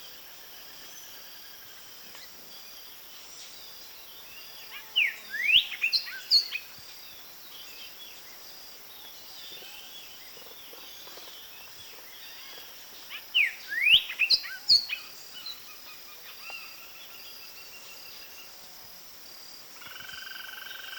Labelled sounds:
Cinnamon-bellied Saltator (Saltator grandis)
- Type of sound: song